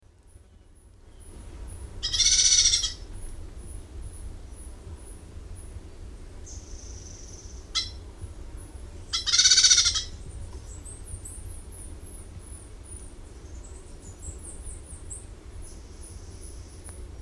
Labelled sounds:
Grass-green Tanager (Chlorornis riefferii)
- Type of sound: song
- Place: Refugio del Tororoy, above Guayabetal, Cundinamarca, Colombia
- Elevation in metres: 2200
- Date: 2022-04-22 07:30